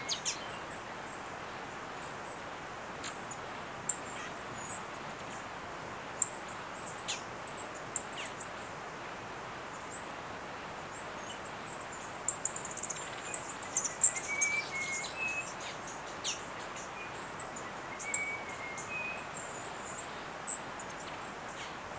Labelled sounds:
White-browed Hemispingus (Kleinothraupis auricularis)
- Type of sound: call